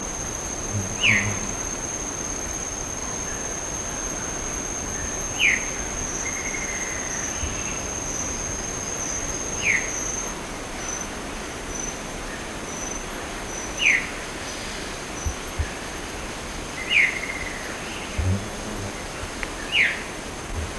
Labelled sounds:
Veery (Catharus fuscescens)
- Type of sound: call
- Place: Noel Kempff Mercado National Park, Huanchaca Dos, Bolivia
- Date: 2002-11-15 07:29
- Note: Certainty: 90%. series calls; not seen, in dense gallery forest. Habitat: Evergreen lowland forest, Gallery forest. Ref: NKM08A658